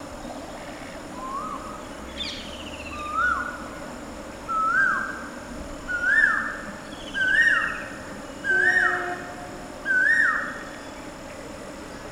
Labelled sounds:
Asian Koel (Eudynamys scolopaceus)
- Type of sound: song
- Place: Dehradun, Dehradun, Uttarakhand, India
- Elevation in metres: 600
- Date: 2019-04-13 16:00